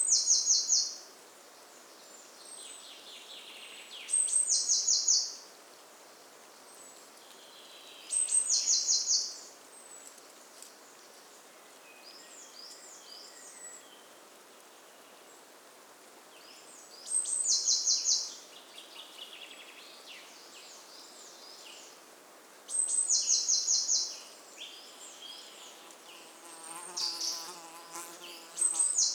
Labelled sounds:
Eurasian Blue Tit (Cyanistes caeruleus)
- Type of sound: song